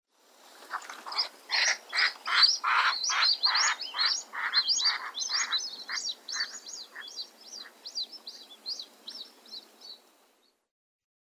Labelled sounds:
Brazilian Teal (Amazonetta brasiliensis)
- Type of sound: call
- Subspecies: ipecutiri
- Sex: female, male
- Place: Estancia El Potrero, Gualeguaychu_Entre Rios, Argentina